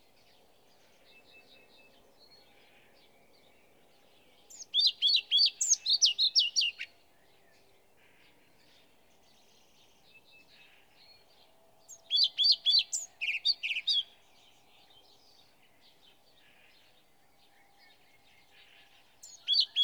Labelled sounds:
European Pied Flycatcher (Ficedula hypoleuca)
- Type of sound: song